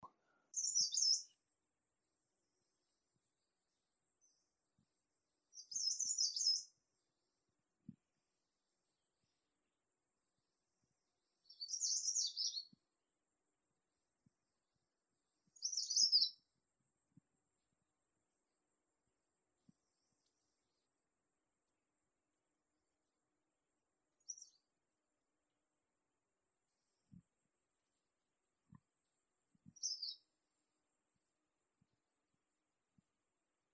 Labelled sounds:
Davison's Leaf Warbler (Phylloscopus intensior)
- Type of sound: call, song
- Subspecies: intensior
- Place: Khao Soi Dao Tai, Khao Soi Dao Wildlife Sanctuary, Tambon Thap Sai, Amphoe Pong Nam Ron, Chang Wat Chanthaburi, Thailand
- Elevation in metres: 1500
- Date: 2005-01-09 11:00